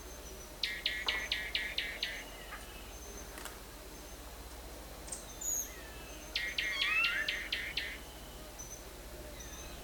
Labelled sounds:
Mangrove Vireo (Vireo pallens)
- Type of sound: call
- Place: Tikal National Park, old airstrip, Peten, Guatemala
- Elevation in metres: 240
- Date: 2016-12-18 07:00